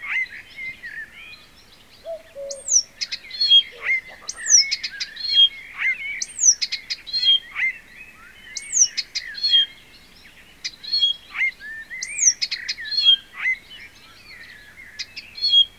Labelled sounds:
Blyth's Reed Warbler (Acrocephalus dumetorum)
- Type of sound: song